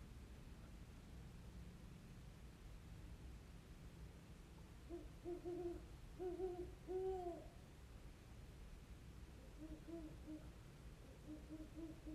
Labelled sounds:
Great Horned Owl (Bubo virginianus)
- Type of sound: call